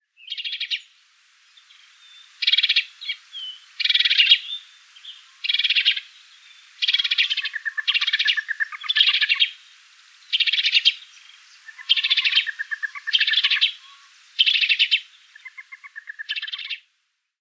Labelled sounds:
Southern Grey-headed Sparrow (Passer diffusus)
- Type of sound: call
- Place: Nala Local Municipality, Lejweleputswa, Free State, South Africa
- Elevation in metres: 1300
- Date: 2020-03-26 09:00